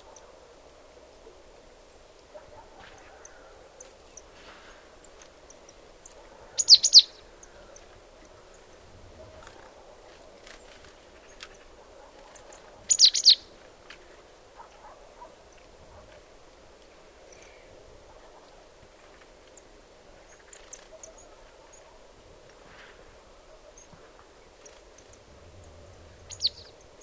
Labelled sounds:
Marsh Tit (Poecile palustris)
- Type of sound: call